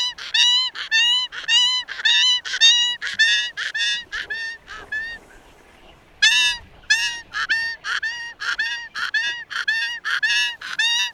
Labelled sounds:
Striated Caracara (Phalcoboenus australis)
- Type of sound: call